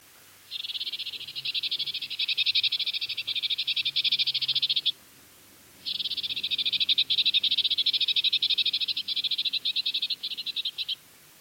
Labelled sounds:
African Desert Warbler (Curruca deserti)
- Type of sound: alarm call
- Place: Hassilabied, Errachidia Province, Meknes-Tafilalet, Morocco
- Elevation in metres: 750
- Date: 2012-04-29 06:00